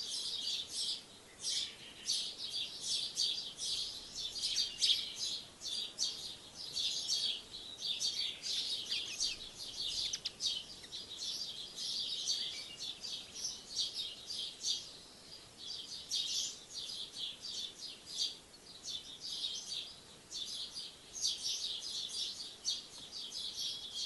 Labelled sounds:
House Sparrow (Passer domesticus)